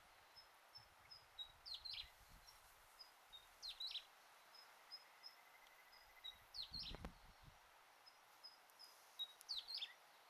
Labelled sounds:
Rufous Bristlebird (Dasyornis broadbenti)
- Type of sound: song
- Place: Island Arch Lookout, Australia
- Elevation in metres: 10
- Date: 2024-01-28 14:00